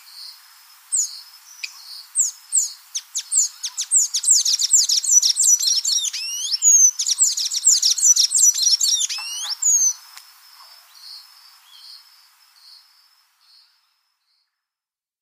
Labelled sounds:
Burnished-buff Tanager (Stilpnia cayana)
- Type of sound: song
- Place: Reserva Ecológica de Guapi Açu (REGUA), RJ, Brazil
- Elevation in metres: 30
- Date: 2015-10-13 17:30